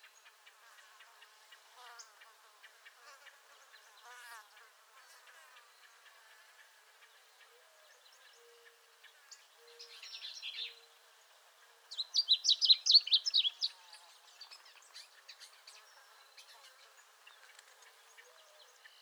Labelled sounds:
Varied Bunting (Passerina versicolor)
- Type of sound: song